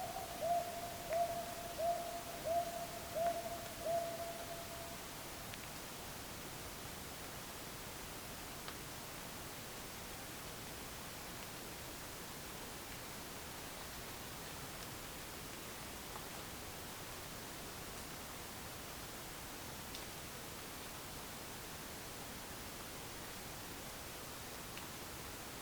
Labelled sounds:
Northern Boobook (Ninox japonica)
- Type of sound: song